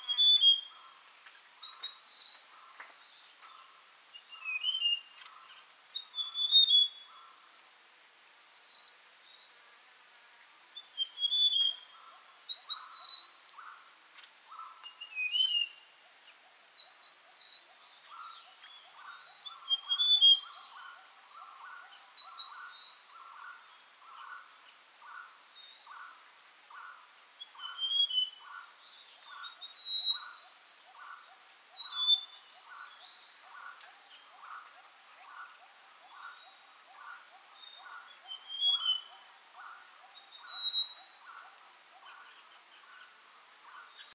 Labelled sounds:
Mountain Tailorbird (Phyllergates cucullatus)
- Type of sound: song